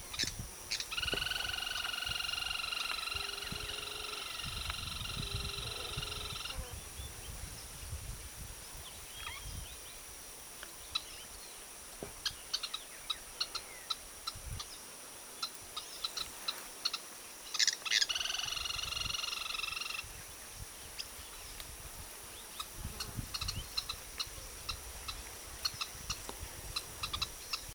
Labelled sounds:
Dark-breasted Spinetail (Synallaxis albigularis)